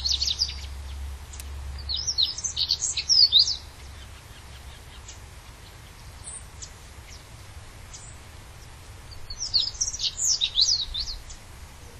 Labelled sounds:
Sooty Fox Sparrow (Passerella unalaschcensis)
- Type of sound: song